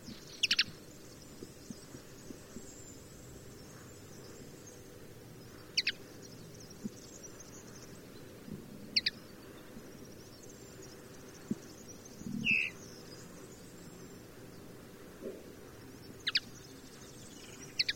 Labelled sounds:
Common Linnet (Linaria cannabina)